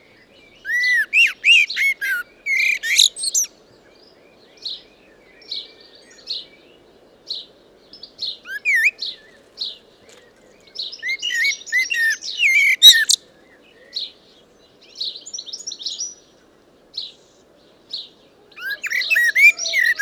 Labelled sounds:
Common Blackbird (Turdus merula)
- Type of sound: song